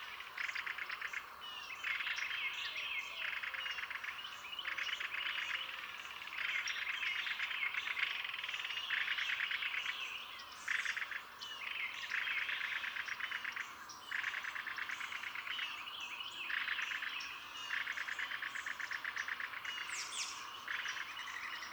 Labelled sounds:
Belted Kingfisher (Megaceryle alcyon)